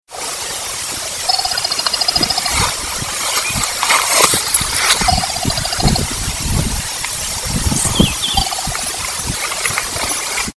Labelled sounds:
Band-bellied Crake (Zapornia paykullii)
- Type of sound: call
- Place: Wolpyeong-dong area, West Daejeon, South Korea
- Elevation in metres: 80
- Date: 2011-05-15
- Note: Rare vagrant to Korea. Identified from a recording by Boris Veprintsev in Siberia